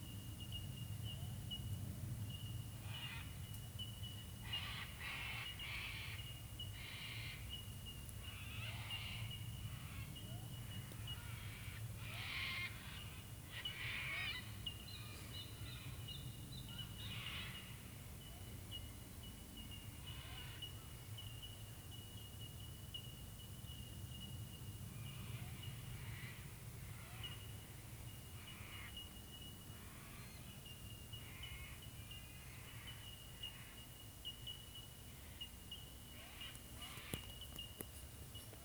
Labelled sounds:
Bell Miner (Manorina melanophrys)
- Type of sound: call